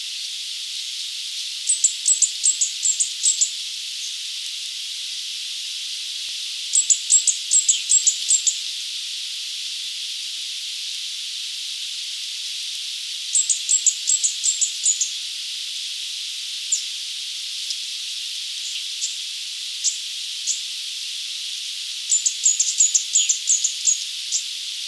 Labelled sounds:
Fire-breasted Flowerpecker (Dicaeum ignipectus)
- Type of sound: call, song
- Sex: male
- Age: adult
- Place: Dirang, India
- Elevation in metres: 1900
- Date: 2024-02-17 07:30
- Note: mostly song, a few calls strewn in